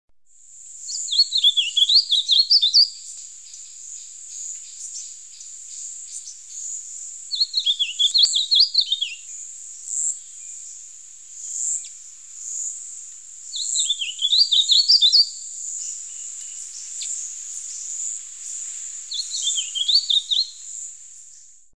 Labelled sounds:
Brown-capped Vireo (Vireo leucophrys)
- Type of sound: song
- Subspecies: josephae
- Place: Pichincha: Tandayapa ridge 3 km SSW Tandayapa, Ecuador
- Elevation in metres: 2300